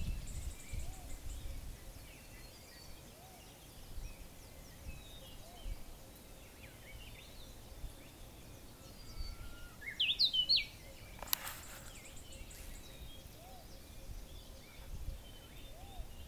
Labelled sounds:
Island Thrush (Turdus poliocephalus)